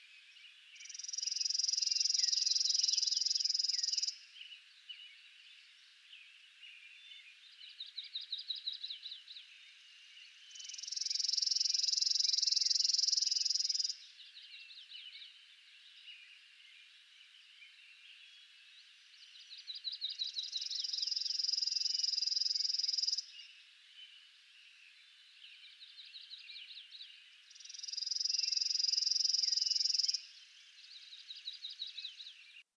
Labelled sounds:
Chipping Sparrow (Spizella passerina)
- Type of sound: song